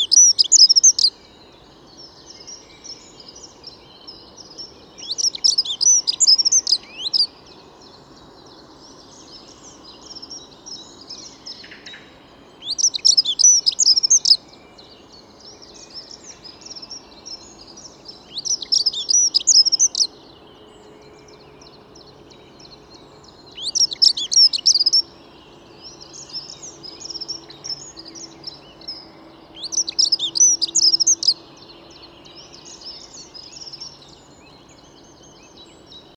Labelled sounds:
Dunnock (Prunella modularis)
- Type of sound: song